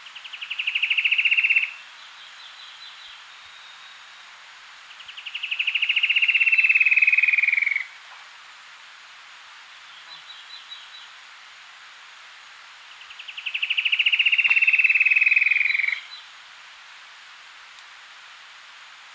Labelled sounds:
Leaden Antwren (Myrmotherula assimilis)
- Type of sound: song